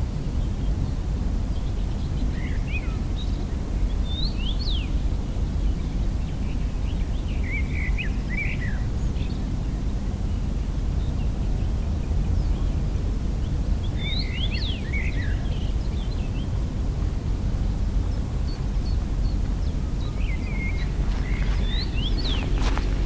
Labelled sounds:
Common Rosefinch (Carpodacus erythrinus)
- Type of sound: song